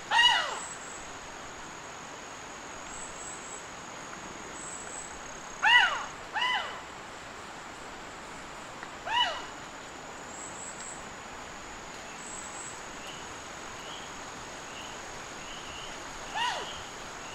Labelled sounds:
Guianan Cock-of-the-rock (Rupicola rupicola)